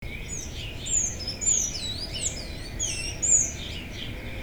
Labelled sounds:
Sayaca Tanager (Thraupis sayaca)
- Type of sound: song
- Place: Figueiras - Pelotas, Rio Grande do Sul, Brazil
- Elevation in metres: 25